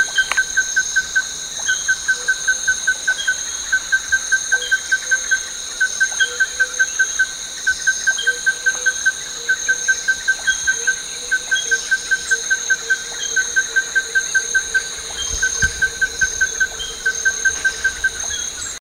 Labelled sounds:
Yellow-throated Tinkerbird (Pogoniulus subsulphureus)
- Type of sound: song